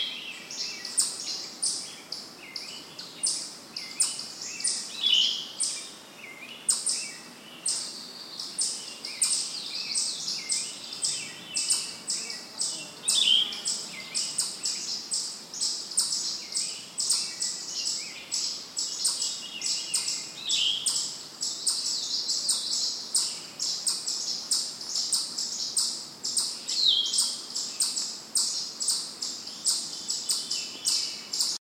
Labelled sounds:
Blue-headed Vireo (Vireo solitarius)
- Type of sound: song